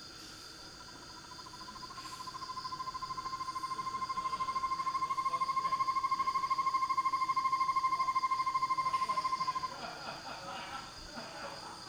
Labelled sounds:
Asian Barred Owlet (Glaucidium cuculoides)
- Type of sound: song
- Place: eBird hotspot: Baan Maka Nature Lodge, Kaeng Krachan, Thailand
- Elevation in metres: 130
- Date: 2023-02-10 21:21